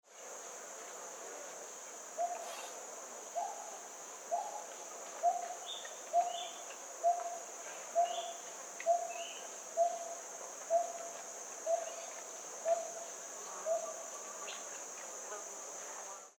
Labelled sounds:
Yellow-billed Barbet (Trachyphonus purpuratus)
- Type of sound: song
- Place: Kirimia, Semuliki National Park, Bundibugyo, Western Region, Uganda
- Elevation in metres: 700
- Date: 2015-03-09 10:43